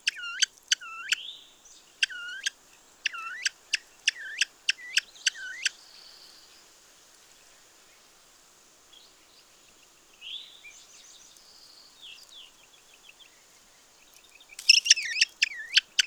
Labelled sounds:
Northern Bobwhite (Colinus virginianus)
- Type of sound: call